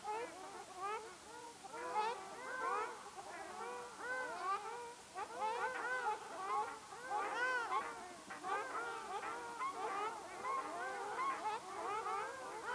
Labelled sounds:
Ruddy Shelduck (Tadorna ferruginea)
- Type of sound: call